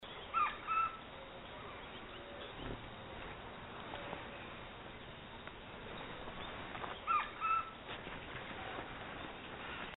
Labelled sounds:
Large-headed Flatbill (Ramphotrigon megacephalum)
- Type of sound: song
- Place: Bosque Ripario Rio Bodoquero - Vd San Jorge; Morelia, Caquetá, Colombia
- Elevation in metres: 240
- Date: 2021-11-21 07:00